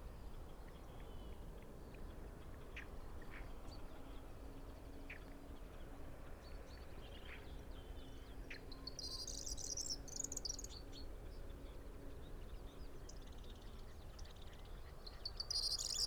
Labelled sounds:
Corn Bunting (Emberiza calandra)
- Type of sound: song